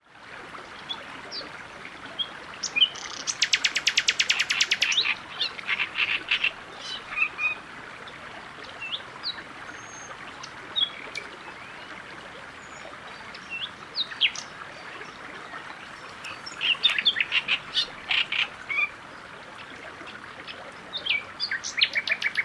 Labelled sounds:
Common Nightingale (Luscinia megarhynchos)
- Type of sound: song
- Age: adult
- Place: Głogów (near Ruszowice), głogowski, Województwo dolnośląskie, Poland
- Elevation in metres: 100
- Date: 2022-05-02 17:00
- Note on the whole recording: small regulated stream, bushes